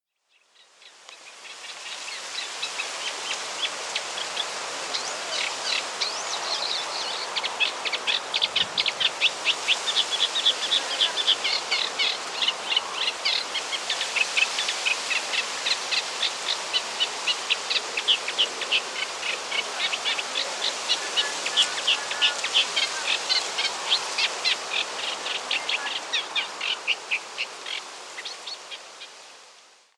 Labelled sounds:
African Reed Warbler (Acrocephalus baeticatus)
- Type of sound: song
- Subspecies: ambiguus
- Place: charca de diego puertas, los palacios, sevilla, andalucía, Spain
- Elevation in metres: 10
- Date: 2019-04-20 19:30